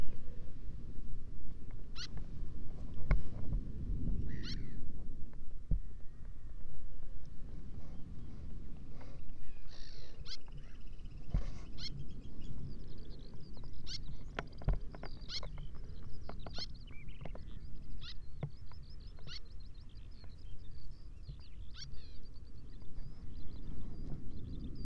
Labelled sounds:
Little Tern (Sternula albifrons)
- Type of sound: call, flight call
- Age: adult
- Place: Tacumshin Lake (East End), County Wexford, Ireland
- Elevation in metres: 0
- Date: 2023-05-27 10:00